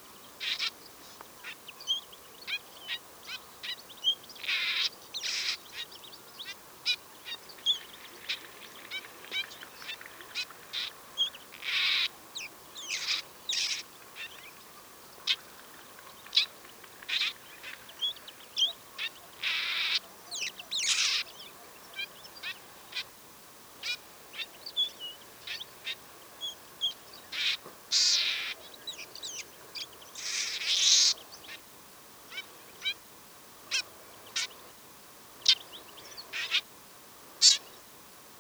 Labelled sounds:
Trumpeter Finch (Bucanetes githagineus)
- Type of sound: song